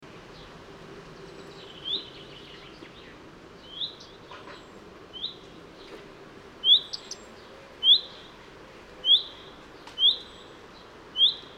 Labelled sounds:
Common Redstart (Phoenicurus phoenicurus)
- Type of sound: call
- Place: Til-Châtel, Côte-d'Or, Burgundy, France
- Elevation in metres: 260
- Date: 2022-06-04 15:00